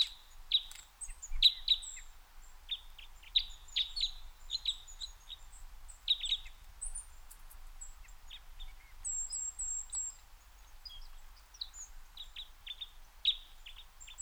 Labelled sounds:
Red Crossbill (Loxia curvirostra)